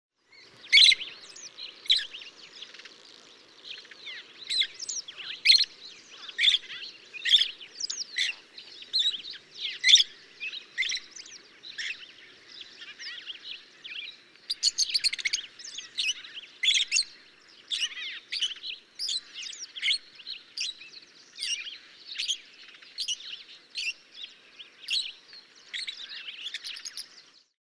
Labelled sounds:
Rosy-faced Lovebird (Agapornis roseicollis)
- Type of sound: call
- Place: Namibgrens guest farm, Namibia
- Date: 2016-11-06 10:00